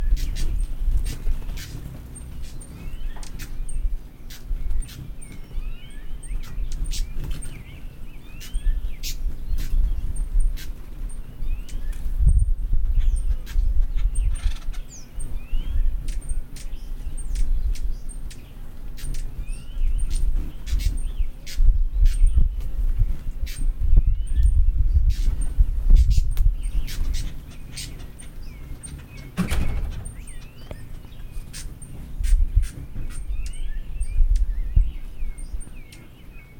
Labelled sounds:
Talamanca Hummingbird (Eugenes spectabilis)
- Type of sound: call
- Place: Miriam's Restaurant, Costa Rica
- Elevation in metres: 2000
- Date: 2022-04-06 13:00